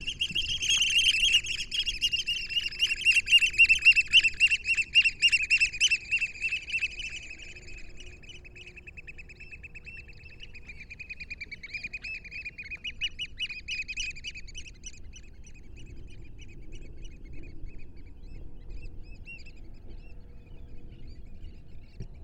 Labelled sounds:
American Oystercatcher (Haematopus palliatus)
- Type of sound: flight call, song
- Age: adult
- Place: Ahome, Sinaloa, Mexico
- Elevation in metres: 0
- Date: 2020-06-24 19:30
- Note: three birds flying and making these sounds